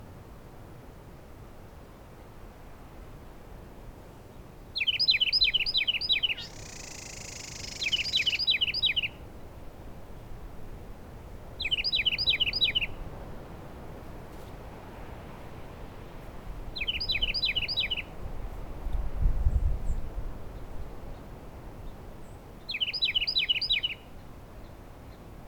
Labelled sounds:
Carolina Wren (Thryothorus ludovicianus)
- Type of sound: call, song
- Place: 17th Street Avalon, Cape May County, New Jersey, United States
- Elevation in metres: 0
- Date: 2017-01-19 11:21